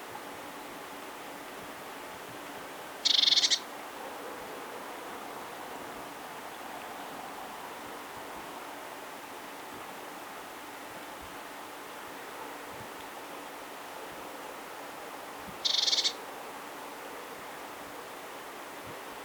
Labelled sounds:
Eurasian Blue Tit (Cyanistes caeruleus)
- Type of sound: call